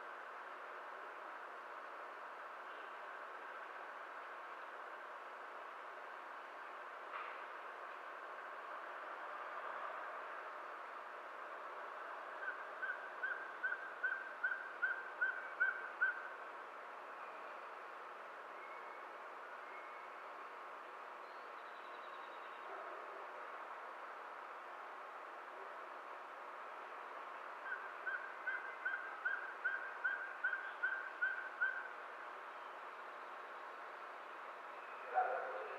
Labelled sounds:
Ferruginous Pygmy Owl (Glaucidium brasilianum)
- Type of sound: song